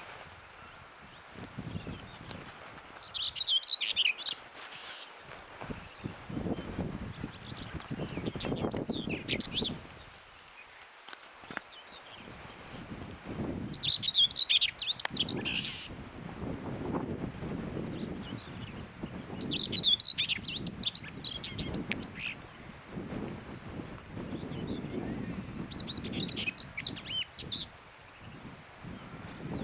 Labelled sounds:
Common Whitethroat (Curruca communis)
- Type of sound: song